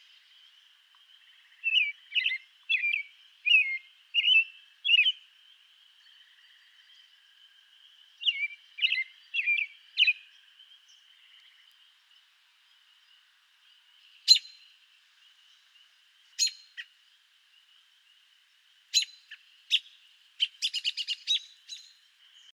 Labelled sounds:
American Robin (Turdus migratorius)
- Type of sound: call